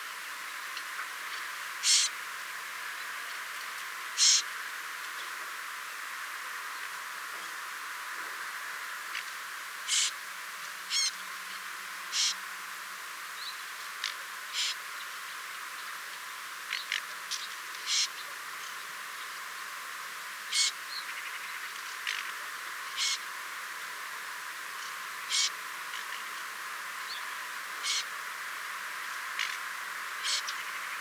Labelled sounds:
Sedge Warbler (Acrocephalus schoenobaenus)
- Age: adult, juvenile
- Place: Gmina Pułtusk (near Pultusk), Pułtusk County, Masovian Voivodeship, Poland
- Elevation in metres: 80
- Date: 2013-07-03 6:20
- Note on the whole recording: feed Young (in 0:02 ; 0:05.6 ; 0:27.9 ; 0:30.6 also in 0:48.500 alerted adult bird) 3 types of call